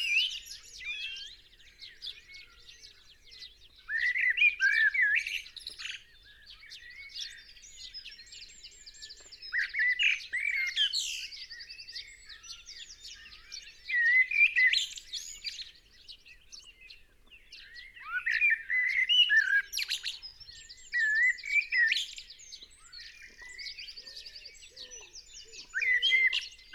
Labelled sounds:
Common Blackbird (Turdus merula)
- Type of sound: song